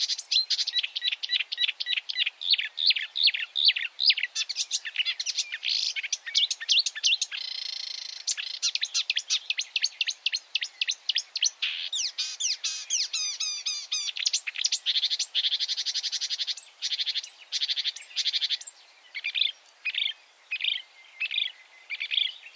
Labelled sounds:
Marsh Warbler (Acrocephalus palustris)
- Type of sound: song